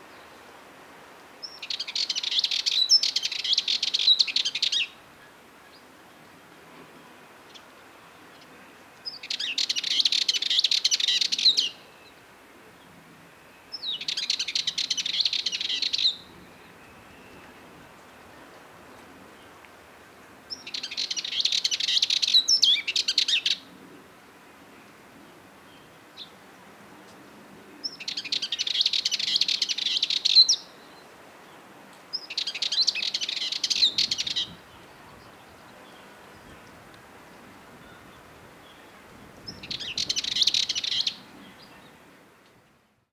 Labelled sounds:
Sardinian Warbler (Curruca melanocephala)
- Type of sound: song